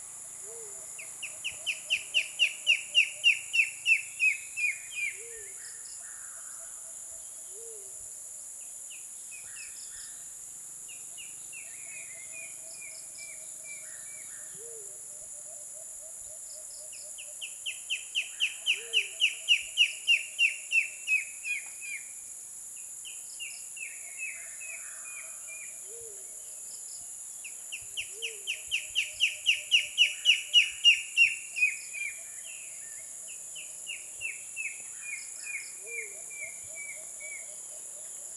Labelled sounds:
Winchell's Kingfisher (Todiramphus winchelli)
- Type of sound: song
- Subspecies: nigrorum
- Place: Anda, Bohol, Central Visayas, Philippines
- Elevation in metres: 180
- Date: 2023-05-08 07:30